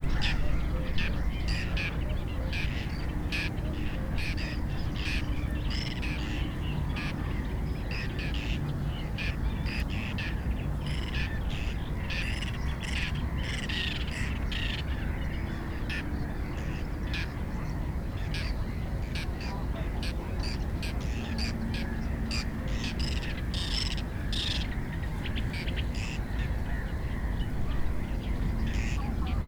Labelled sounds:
Whiskered Tern (Chlidonias hybrida)
- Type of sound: flight call
- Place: Landkreis Vorpommern-Greifswald (near Murchin), Mecklenburg-Vorpommern, Germany
- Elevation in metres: 0
- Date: 2022-06-07 06:00